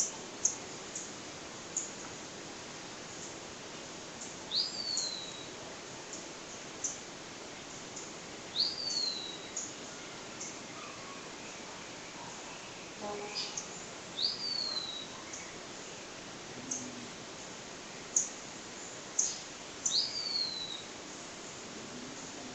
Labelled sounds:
Cuban Pewee (Contopus caribaeus)
- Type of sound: song